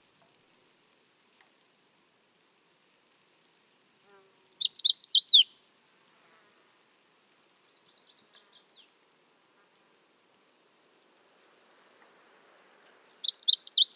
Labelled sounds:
Magnolia Warbler (Setophaga magnolia)
- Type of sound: song